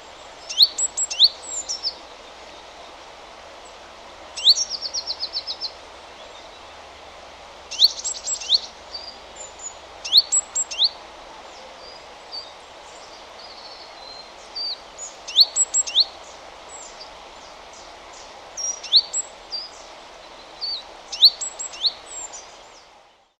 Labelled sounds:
Great Tit (Parus major)